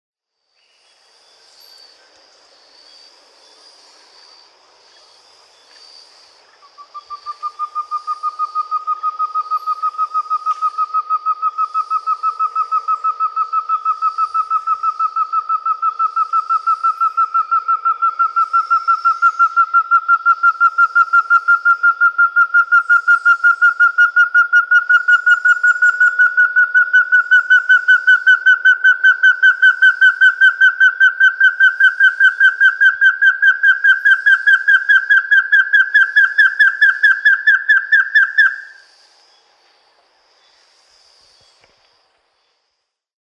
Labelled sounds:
Schwartz's Antthrush (Chamaeza turdina)
- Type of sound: song
- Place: Rancho Grande area, Aragua, Venezuela
- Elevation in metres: 1200
- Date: 1993-03-19
- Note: ID certainty 100%. (Archiv. tape 3 side B track 13 seq. A)